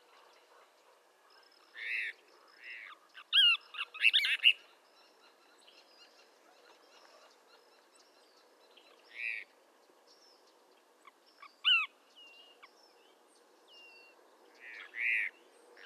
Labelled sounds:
Cassin's Kingbird (Tyrannus vociferans)